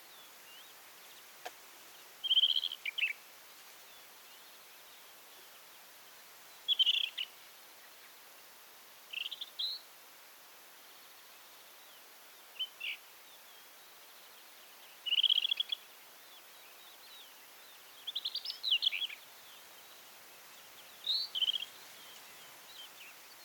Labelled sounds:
Rufous-tailed Scrub Robin (Cercotrichas galactotes)
- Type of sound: song